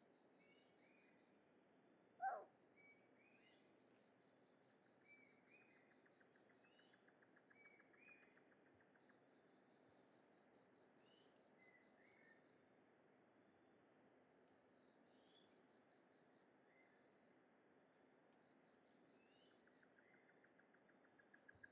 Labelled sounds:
Collared Scops Owl (Otus lettia)
- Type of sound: duet